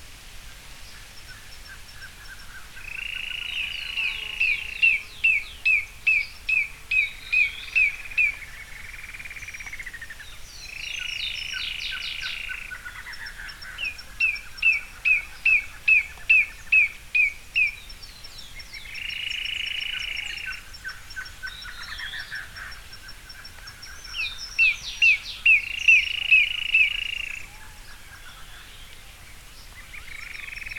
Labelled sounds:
Narrow-billed Antwren (Formicivora iheringi)
- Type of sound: song